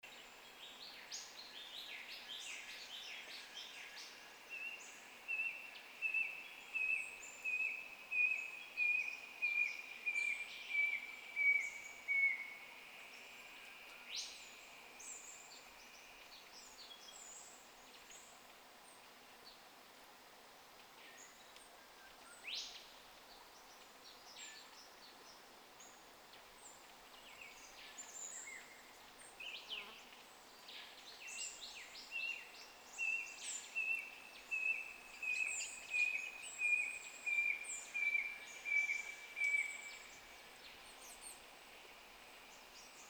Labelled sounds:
Brush Cuckoo (Cacomantis variolosus)
- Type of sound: call
- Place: Royal National Park, New South Wales, Australia
- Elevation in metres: 20
- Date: 2013-11-23 15:00